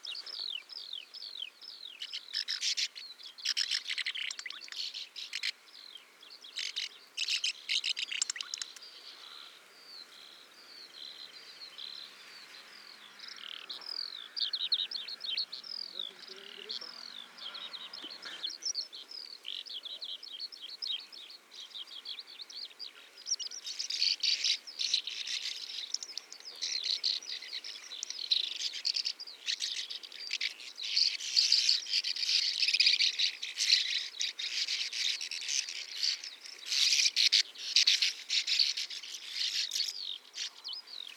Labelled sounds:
Sand Martin (Riparia riparia)